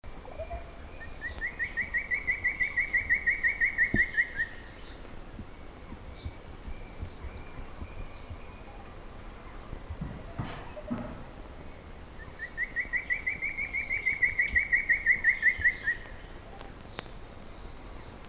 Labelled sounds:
Buff-throated Woodcreeper (Xiphorhynchus guttatus)
- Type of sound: song
- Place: Sistemas de Trilhas do PPBio, Parque Nacional do Viruá, Caracaraí, Roraima, Brazil
- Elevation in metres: 80
- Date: 2014-03-10 06:30